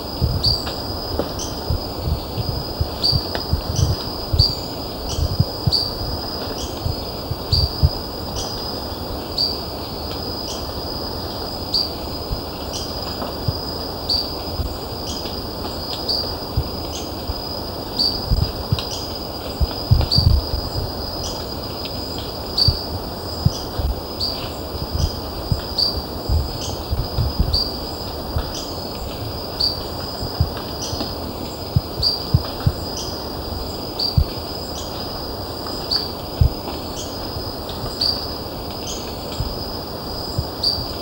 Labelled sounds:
Napo Sabrewing (Campylopterus villaviscensio)
- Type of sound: song